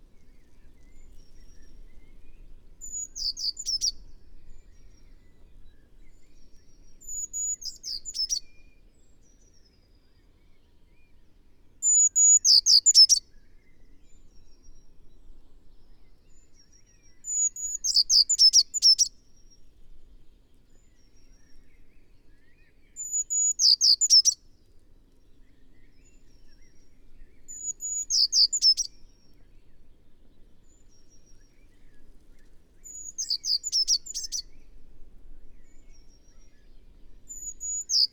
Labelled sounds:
Eurasian Blue Tit (Cyanistes caeruleus)
- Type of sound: call